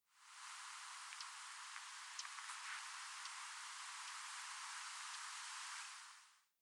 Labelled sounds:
Dusky Warbler (Phylloscopus fuscatus)
- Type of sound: call
- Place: Jurata, pucki, pomorskie, Poland
- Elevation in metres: 3
- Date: 2018-10-20 11:00